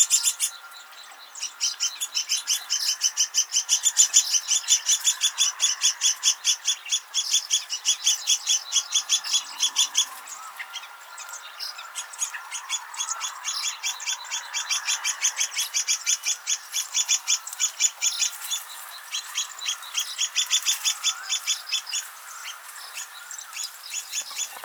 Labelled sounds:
Chestnut Munia (Lonchura atricapilla)
- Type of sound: call